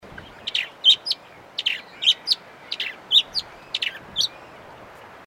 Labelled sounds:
Galapagos Mockingbird (Mimus parvulus)
- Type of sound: song
- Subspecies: bauri
- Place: Genovesa, Galapagos, Ecuador
- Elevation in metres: 0
- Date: 2008-07-31 16:35
- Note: First phrase of song cut off